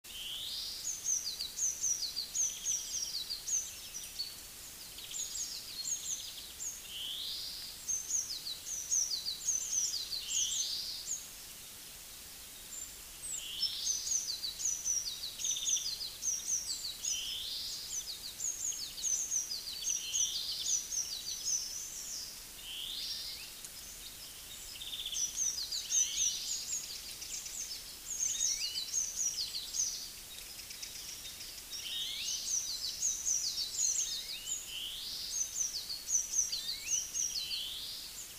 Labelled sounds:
Eurasian Blue Tit (Cyanistes caeruleus)
- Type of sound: song
- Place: arroyo algarbe, hinojos, huelva, andalucía, Spain
- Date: 2016-01-26
- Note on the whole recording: dos machos delimitando sus fronteras. Grabado en un pinar humbrío a la orilla de un arroyo